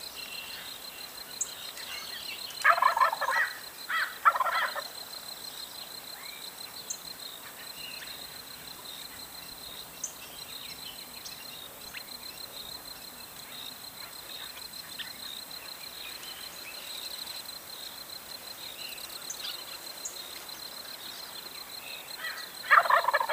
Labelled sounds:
Wild Turkey (Meleagris gallopavo)
- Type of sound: song